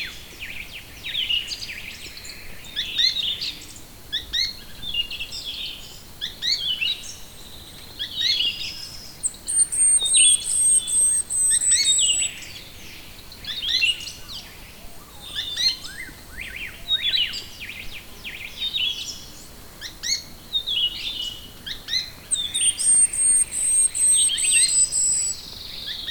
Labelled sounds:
Masked Flowerpiercer (Diglossa cyanea)
- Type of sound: song